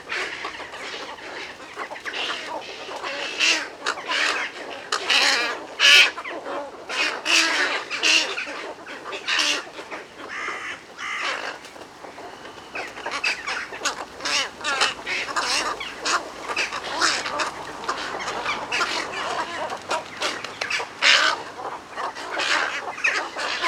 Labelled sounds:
Western Cattle Egret (Bubulcus ibis)